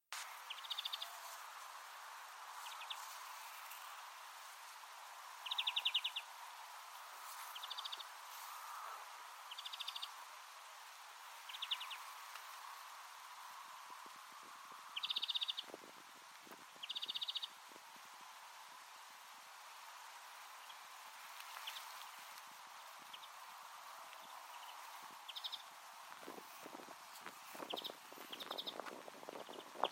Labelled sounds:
European Greenfinch (Chloris chloris)
- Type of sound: song
- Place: Mittelsachsen (near Freiberg), Chemnitz, Sachsen, Germany
- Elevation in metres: 460
- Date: 2020-03-24 18:00
- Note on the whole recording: During the recording a flock of Greenfinches was seen of which only one sang. They were sitting in a row of spruce trees at the edge of the municpal woods of freiberg, Saxony